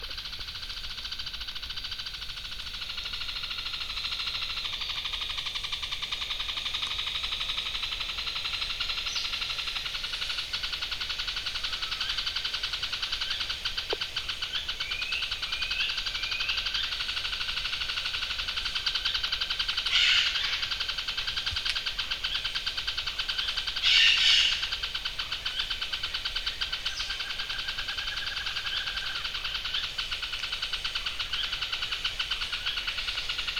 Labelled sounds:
Bamboo Foliage-gleaner (Anabazenops dorsalis)
- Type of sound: rattle
- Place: Rio Cristalino Jungle Lodge, Mato Grosso, Brazil
- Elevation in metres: 200
- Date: 2005-07-22 09:00
- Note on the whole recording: ID certainty 100%. (Archiv. tape 373 side A track 13 seq. C)